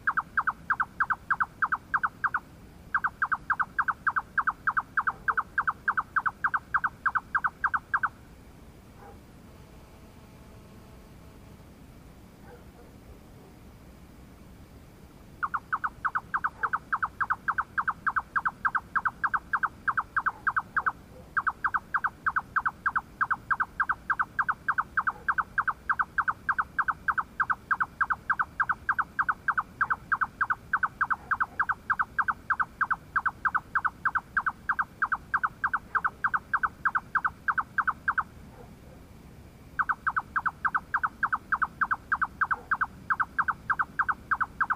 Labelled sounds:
Red-necked Nightjar (Caprimulgus ruficollis)